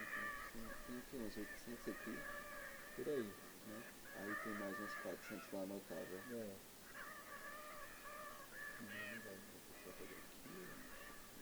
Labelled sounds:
Lear's Macaw (Anodorhynchus leari)
- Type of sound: call